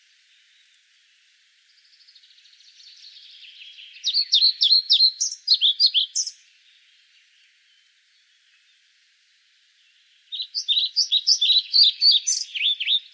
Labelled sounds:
European Pied Flycatcher (Ficedula hypoleuca)
- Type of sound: song